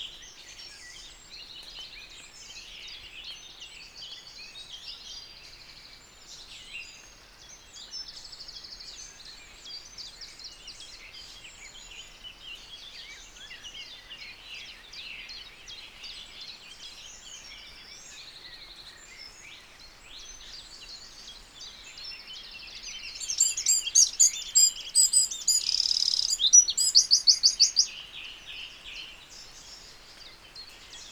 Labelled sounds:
Eurasian Wren (Troglodytes troglodytes)